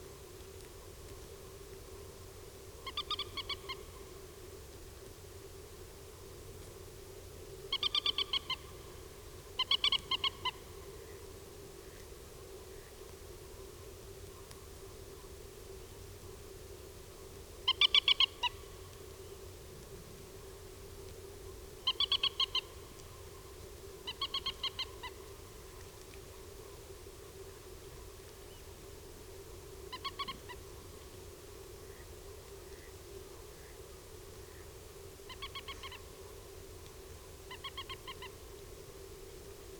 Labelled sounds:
Common Moorhen (Gallinula chloropus)
- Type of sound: flight call
- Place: Tjele, Viborg Municipality, Central Denmark Region, Denmark
- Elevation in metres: 10
- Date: 2024-04-08 23:30
- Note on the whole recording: Some raindrops to hear on the recording